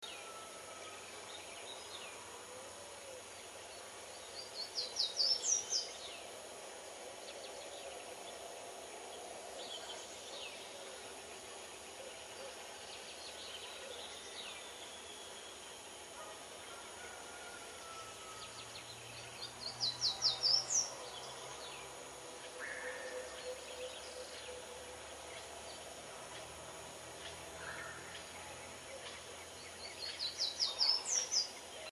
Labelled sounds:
Golden-crowned Warbler (Basileuterus culicivorus)
- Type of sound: song
- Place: Minas, Uruguay
- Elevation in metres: 00
- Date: 2006-09-12 7:50